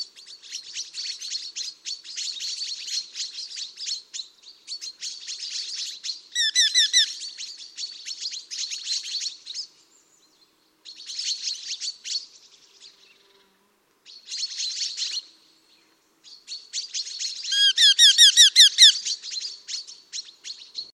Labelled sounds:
Eurasian Hobby (Falco subbuteo)
- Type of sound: allarmcall